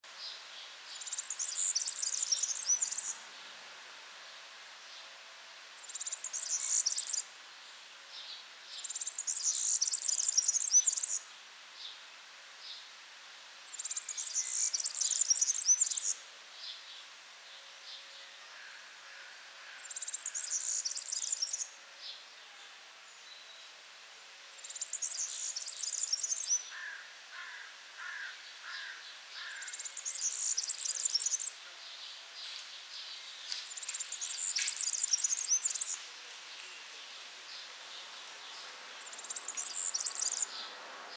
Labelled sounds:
European Serin (Serinus serinus)
- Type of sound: song
- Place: D, Berlin, Spandau, Haselhorst, Krienicke Park, Germany
- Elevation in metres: 30
- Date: 2019-07-22 11:05